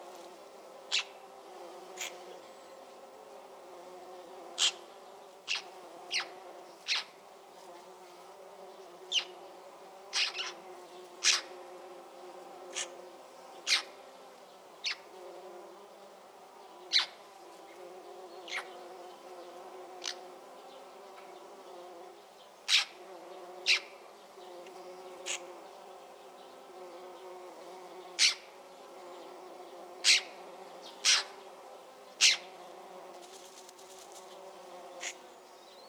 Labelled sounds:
Eurasian Magpie (Pica pica)
- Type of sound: call
- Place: Umeå stad, Västerbottens län, Sweden
- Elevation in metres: 10
- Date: 2018-07-14 08:00